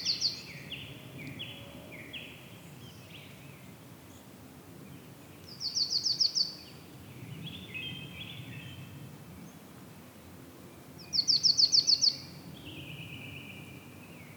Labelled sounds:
Marsh Tit (Poecile palustris)
- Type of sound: song